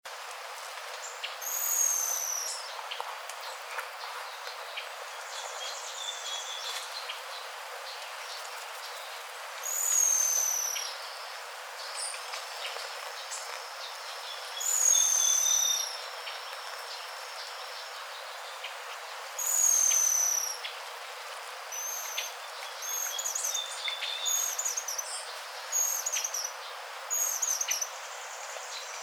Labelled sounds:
White-whiskered Puffbird (Malacoptila panamensis)
- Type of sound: song, agitated song
- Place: El Caucho Biological Station, Tumbes, Peru
- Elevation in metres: 350
- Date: 2009-06-12 12:00
- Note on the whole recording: Agitated vocalization followed by more typical song in response to playback from a bird (same as in XC97095) perched in understory (3-4m up) of semi-deciduous woodland on slope above quebrada. Was switching tail laterally in agitation